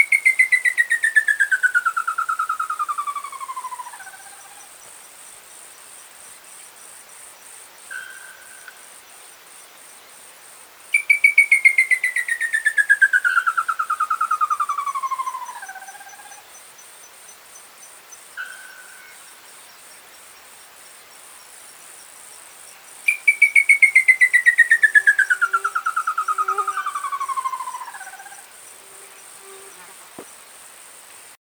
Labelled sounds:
Slaty Bristlefront (Merulaxis ater)
- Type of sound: song